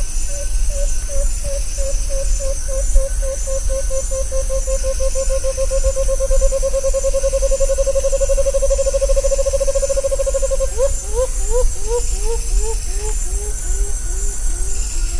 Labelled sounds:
Striated Antthrush (Chamaeza nobilis)
- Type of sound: song